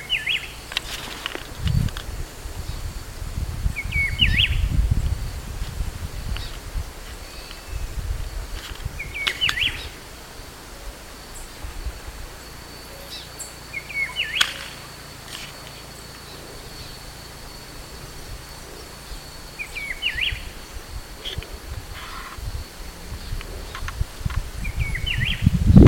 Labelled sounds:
Sooty-headed Wren (Pheugopedius spadix)
- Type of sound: song